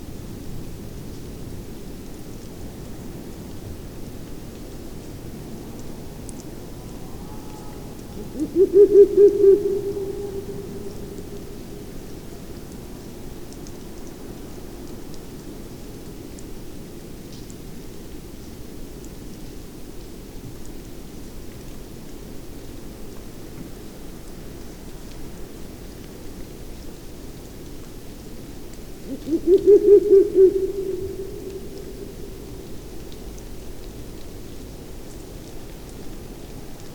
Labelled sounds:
Ural Owl (Strix uralensis)
- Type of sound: alarm call